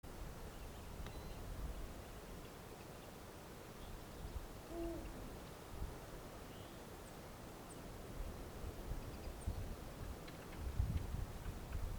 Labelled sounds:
Eurasian Eagle-Owl (Bubo bubo)
- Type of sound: song
- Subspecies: nikolskii
- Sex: male
- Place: Lerik, Ardabil Province, Azerbaijan
- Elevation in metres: 2200
- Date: 2019-04-07 19:30